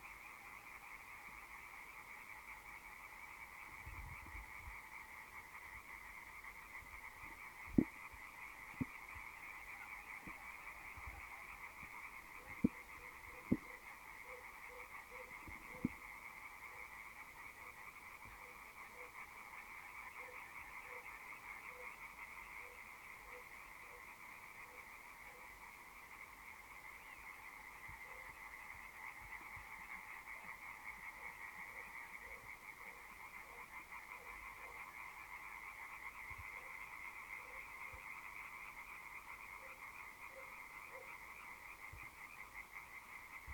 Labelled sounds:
Spotted Crake (Porzana porzana)
- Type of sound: song